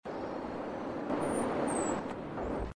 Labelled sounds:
Peruvian Piedtail (Phlogophilus harterti)
- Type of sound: call
- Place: Manu Road below San Pedro, Peru
- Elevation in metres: 1300
- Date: 2006-05-19 10:00
- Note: possibly a flight call